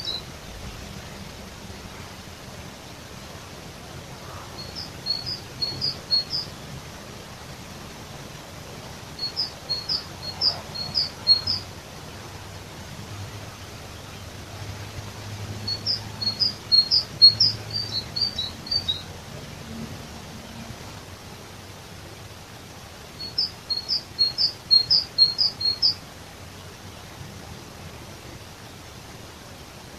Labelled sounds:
Great Tit (Parus major)
- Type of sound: song